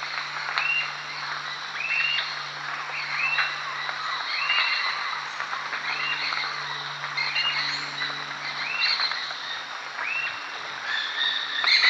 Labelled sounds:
Bluish-fronted Jacamar (Galbula cyanescens)